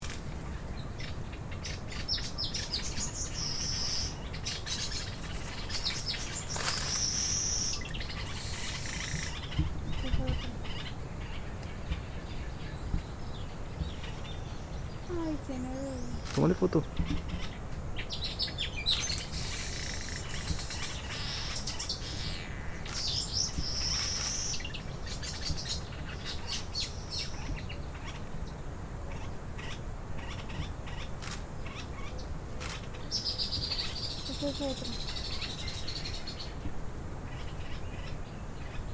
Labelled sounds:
Village Weaver (Ploceus cucullatus)
- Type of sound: song
- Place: Mbam et Djerem National Park, starting point in the bank of the river, Cameroon
- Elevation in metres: 750
- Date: 2019-03-07 11:00
- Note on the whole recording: Same male as XC468042 but in this case in a longer cut which includes another male and I saw a female probly producing some calls. This is the 1 cut. Same recording distance